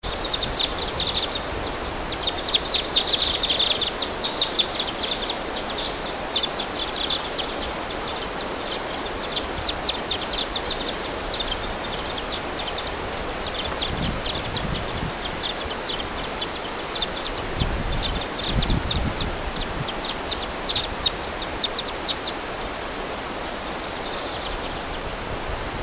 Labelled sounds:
Red Crossbill (Loxia curvirostra)
- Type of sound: flight call
- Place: Clingman's Dome Rd., Great Smoky Mountains National Park, North Carolina, United States
- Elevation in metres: 1900
- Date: 2011-01-03
- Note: Type 1. Twelve birds spooked by a falling Hemlock cone hitting a branch in the tree they were feeding in